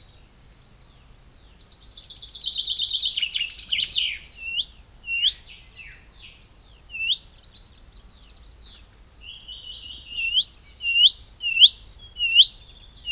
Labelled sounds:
Willow Warbler (Phylloscopus trochilus)